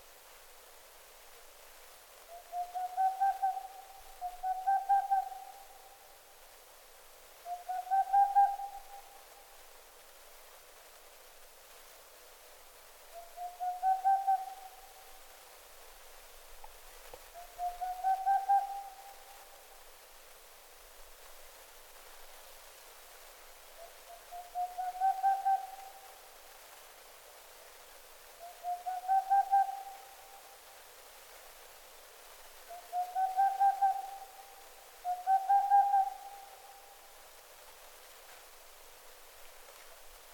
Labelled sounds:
Boreal Owl (Aegolius funereus)
- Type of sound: song